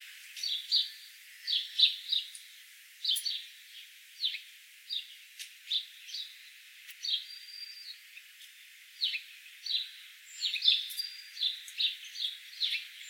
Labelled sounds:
House Sparrow (Passer domesticus)
- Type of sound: call
- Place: Augsburg, Vogelmauer 13, Germany
- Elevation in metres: 480
- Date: 2015-03-24
- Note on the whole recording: at my home - in backyard